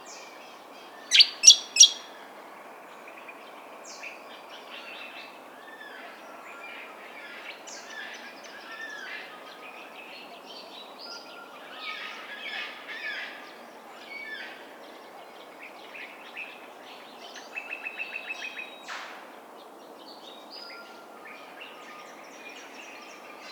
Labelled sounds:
Brown Honeyeater (Lichmera indistincta)
- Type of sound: call